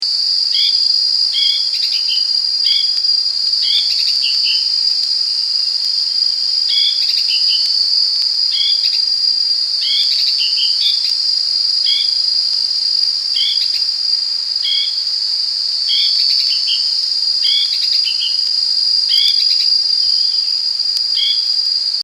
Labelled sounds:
Hairy-backed Bulbul (Tricholestes criniger)
- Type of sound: call
- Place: Ban Bang Thieo, Khao Nor Chuchi, Krabi, Thailand
- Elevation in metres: 80
- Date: 2002-04-10